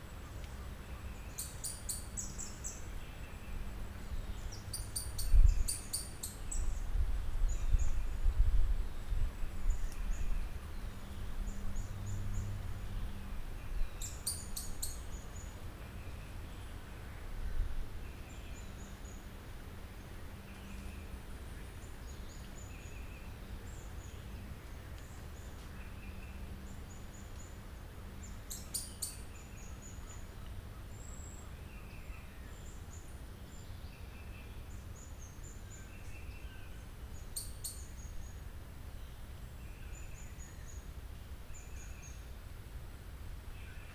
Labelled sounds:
Red-capped Manakin (Ceratopipra mentalis)
- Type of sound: song